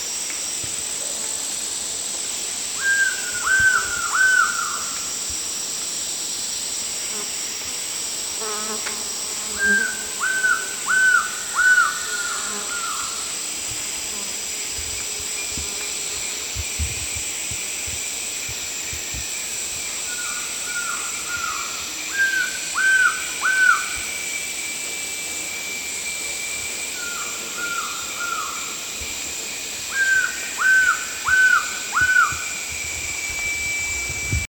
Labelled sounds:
Black-throated Trogon (Trogon rufus)
- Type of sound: song